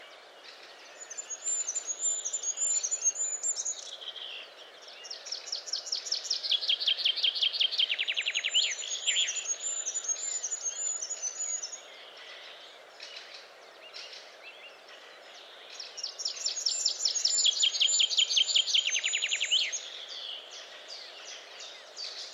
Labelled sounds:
Goldcrest (Regulus regulus)
- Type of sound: song
- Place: Hansmyra, Norway
- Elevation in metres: 90
- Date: 2013-05-12 04:00
- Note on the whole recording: Telinga PIP stereo, close distance to bird ab. 5 meter